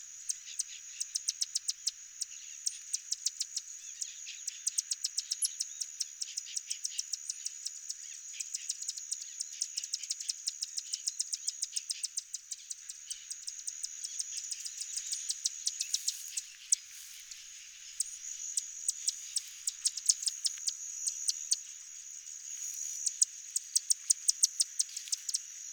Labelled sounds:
Stripe-headed Sparrow (Peucaea ruficauda)
- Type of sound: song
- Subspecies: ruficauda
- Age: adult
- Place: Santa Fe, Tapachula, Chiapas, Mexico
- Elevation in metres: 10
- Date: 2013-08-03 14:13